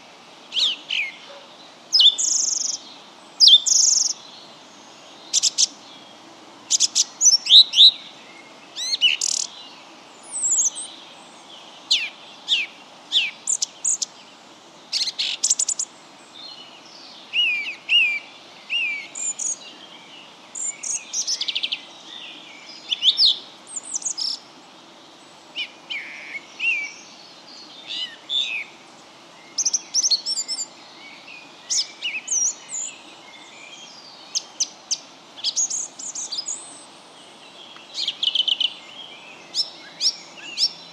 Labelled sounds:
Song Thrush (Turdus philomelos)
- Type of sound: song